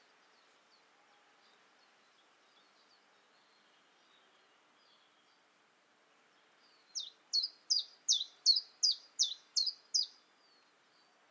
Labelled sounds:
Common Chiffchaff (Phylloscopus collybita)
- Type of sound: song